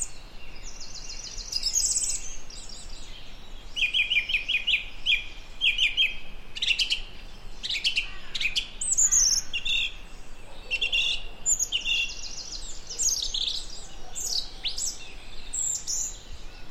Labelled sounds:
Song Thrush (Turdus philomelos)
- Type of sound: song